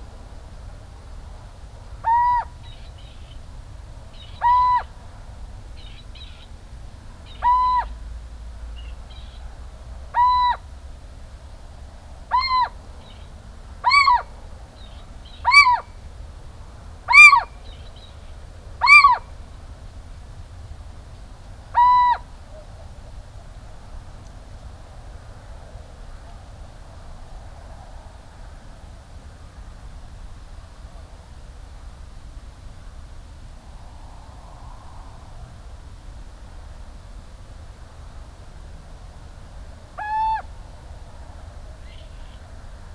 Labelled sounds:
Little Owl (Athene noctua)